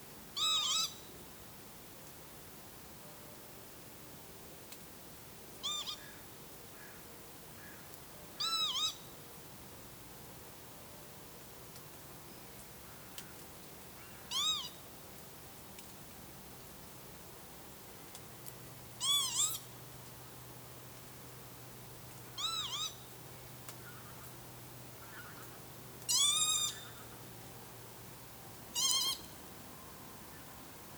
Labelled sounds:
Northern Lapwing (Vanellus vanellus)